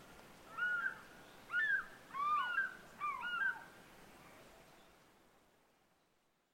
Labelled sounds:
African Fish Eagle (Haliaeetus vocifer)
- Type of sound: flight call
- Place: Île du Lamantin, Parc du W, Niger
- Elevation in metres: 180
- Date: 2018-12-10 10:00
- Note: From a pair flying above the Niger river